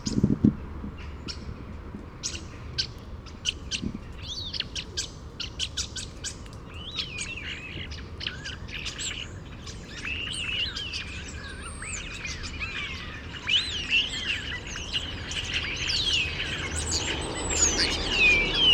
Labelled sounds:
Common Starling (Sturnus vulgaris)
- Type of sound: song
- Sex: female, male
- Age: adult
- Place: Great Britain (near Saint Mellons), Cardiff, Wales, United Kingdom
- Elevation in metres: 10
- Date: 2023-10-12 16:20
- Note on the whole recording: A large group of starlings singing in a tree. At the end of the recording, the birds stop singing, and fly away as one